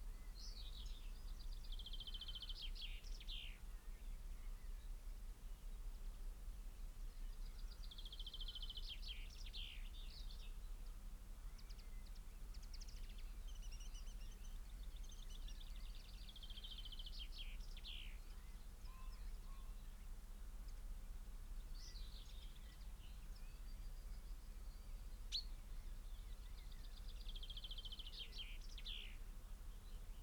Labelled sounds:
Common Whitethroat (Curruca communis)
- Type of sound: song